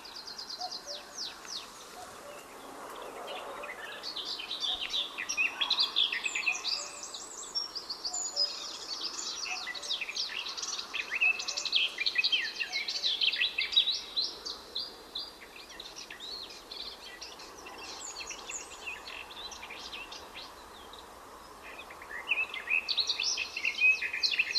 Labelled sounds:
Garden Warbler (Sylvia borin)
- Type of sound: song